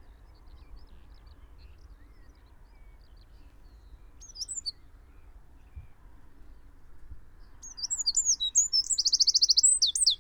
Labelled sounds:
Eurasian Wren (Troglodytes troglodytes)
- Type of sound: song